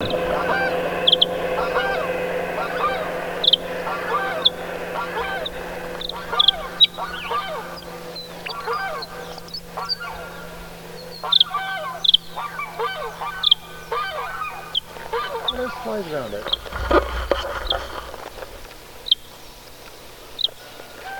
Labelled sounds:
Long-tailed Silky-flycatcher (Ptiliogonys caudatus)
- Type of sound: call, song
- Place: Canon, Costa Rica
- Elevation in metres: 2500
- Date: 1992-03-24
- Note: Barnyard geese in background